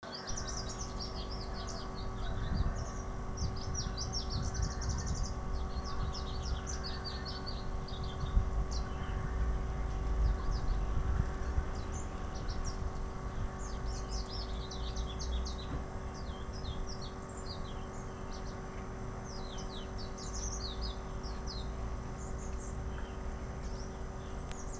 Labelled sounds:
Pallas's Leaf Warbler (Phylloscopus proregulus)
- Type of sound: song
- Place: Shanghai, Shanghai, China
- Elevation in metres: 0
- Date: 2022-03-23 09:50